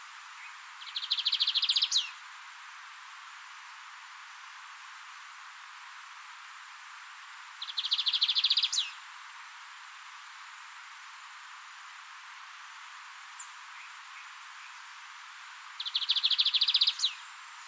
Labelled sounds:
Lined Seedeater (Sporophila lineola)
- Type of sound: song
- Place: Angra dos Reis, Angra dos Reis, Rio de Janeiro, Brazil
- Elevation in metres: 20
- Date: 2015-12-11 10:15